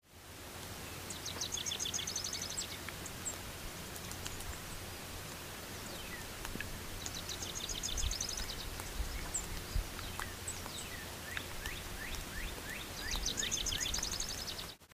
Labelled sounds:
Rufous-crowned Sparrow (Aimophila ruficeps)
- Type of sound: song
- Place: Lost Maples SNA, Bandera County, Texas, United States